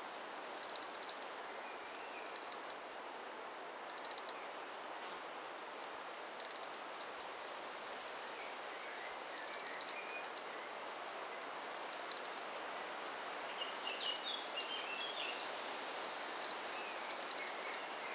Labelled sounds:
European Robin (Erithacus rubecula)
- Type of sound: alarm call